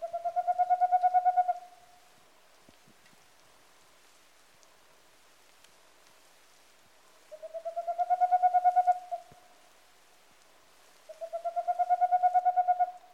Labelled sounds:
Boreal Owl (Aegolius funereus)
- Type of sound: call